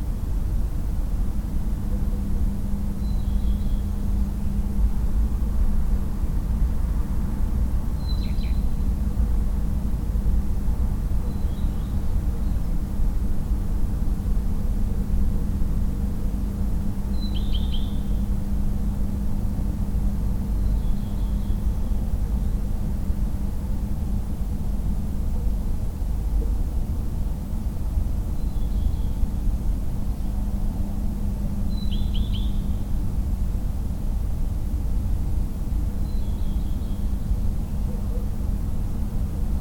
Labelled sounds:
Common Redstart (Phoenicurus phoenicurus)
- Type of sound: song